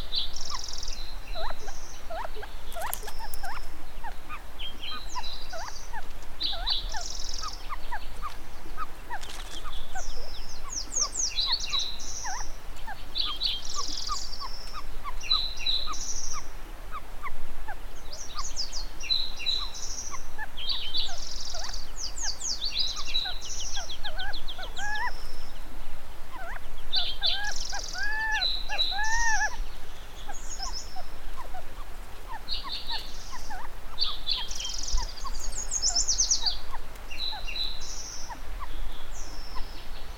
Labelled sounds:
Gambel's Quail (Callipepla gambelii)
- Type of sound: call
- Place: Yellowjacket Canyon, Montezuma County, Colorado, United States
- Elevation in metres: 1500
- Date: 2014-05-31 08:20
- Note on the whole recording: Soft contact calls from parents/adult birds around a group of 6-8 hatchlings that couldn't have been older than 2-3 days. In riparian corridor with cottonwoods. Habitat is arid pinyon/juniper woodland